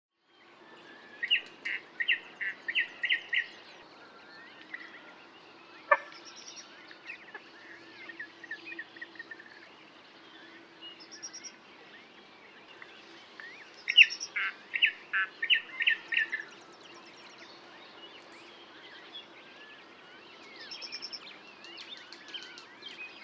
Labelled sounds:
Many-colored Rush Tyrant (Tachuris rubrigastra)
- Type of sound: song
- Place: Laguna de Santa Elena, Quillón, Chile
- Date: 2018-12-06 09:30